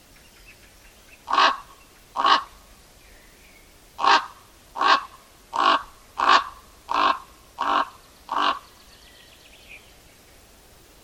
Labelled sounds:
Northern Raven (Corvus corax)
- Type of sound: call